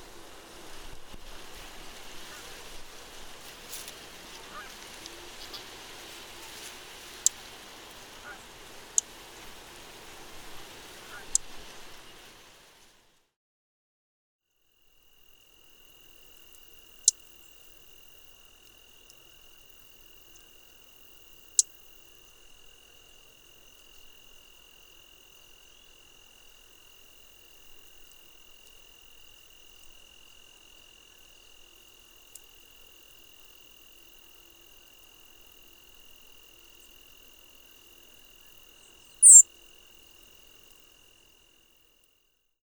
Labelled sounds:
LeConte's Sparrow (Ammospiza leconteii)